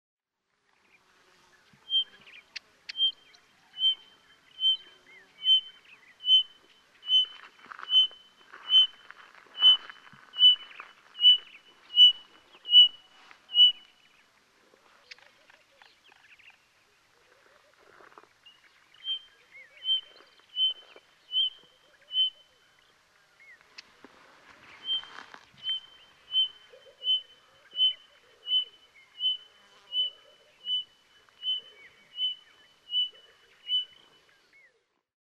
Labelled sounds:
Pririt Batis (Batis pririt)
- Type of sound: song
- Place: Spitzkoppe, Namibia
- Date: 2016-11-10 6:30